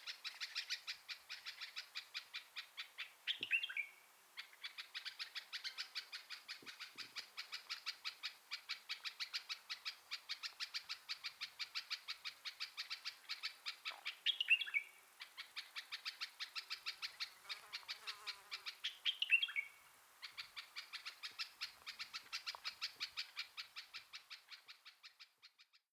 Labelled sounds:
White-spectacled Bulbul (Pycnonotus xanthopygos)
- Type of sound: alarm call